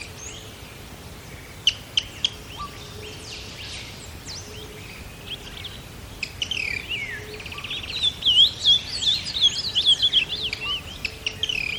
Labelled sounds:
Pearly-vented Tody-Tyrant (Hemitriccus margaritaceiventer)
- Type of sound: song